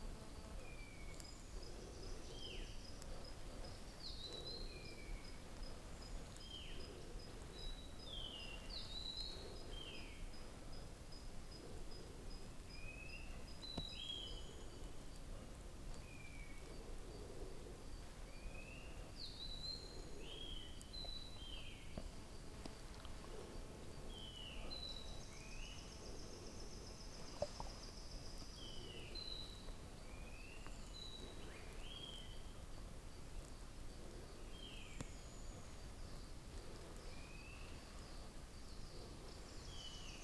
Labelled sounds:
Streaked Wren-Babbler (Gypsophila brevicaudata)
- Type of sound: dawn song